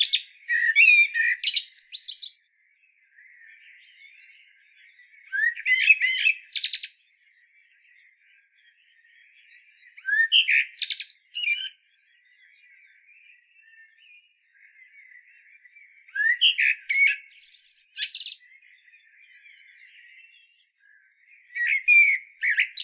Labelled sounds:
Common Blackbird (Turdus merula)
- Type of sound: song